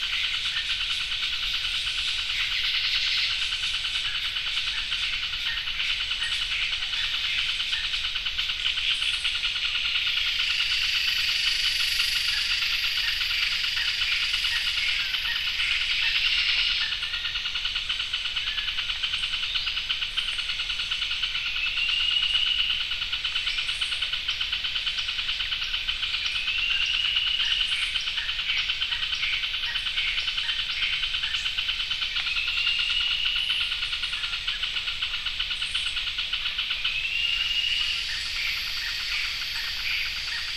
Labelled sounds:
Bamboo Foliage-gleaner (Anabazenops dorsalis)
- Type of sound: rattle